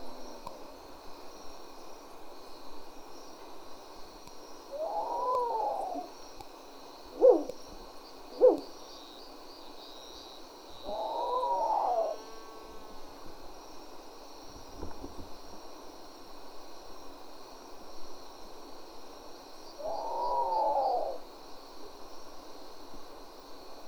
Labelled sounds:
Mottled Owl (Strix virgata)